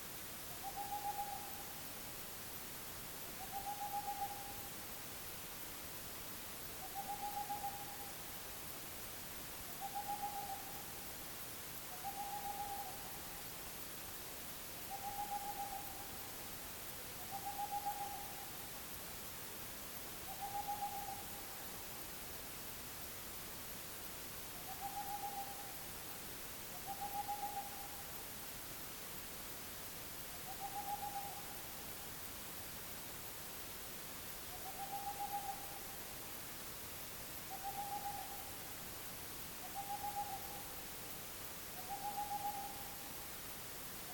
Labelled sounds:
Boreal Owl (Aegolius funereus)
- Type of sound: song